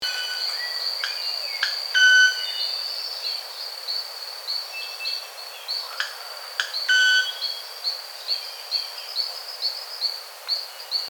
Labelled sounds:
Club-winged Manakin (Machaeropterus deliciosus)
- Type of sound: display
- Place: Buenaventura Reserve, El Oro, Ecuador
- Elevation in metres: 500
- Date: 2007-12-30 15:30